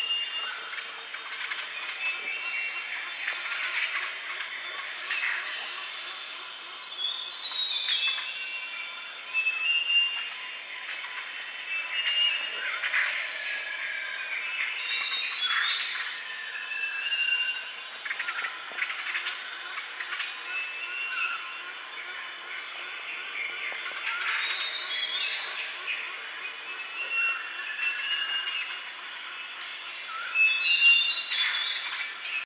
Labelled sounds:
Cabanis's Greenbul (Phyllastrephus cabanisi)
- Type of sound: call